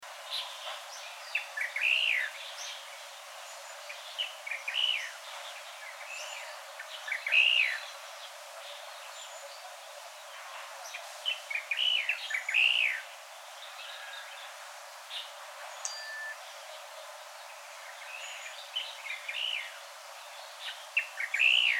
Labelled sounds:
Light-vented Bulbul (Pycnonotus sinensis)
- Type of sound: song
- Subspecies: sinensis
- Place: 龙井村 (near Hangzhou Shi), Zhejiang Sheng, China
- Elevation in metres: 130
- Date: 2013-04-16 07:00